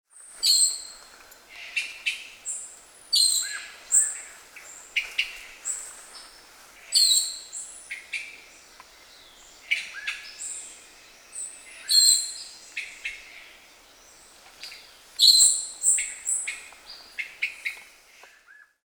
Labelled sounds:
Blacksmith Thrush (Turdus subalaris)
- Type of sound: canto
- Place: Trilha dos 3 Picos - Início, Brazil
- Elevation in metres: 1080
- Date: 2019-06-15 16:35